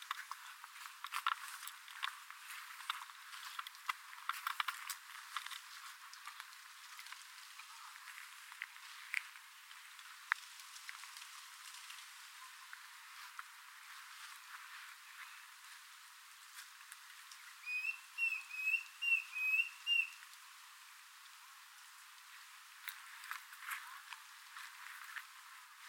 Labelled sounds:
Klaas's Cuckoo (Chrysococcyx klaas)
- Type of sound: song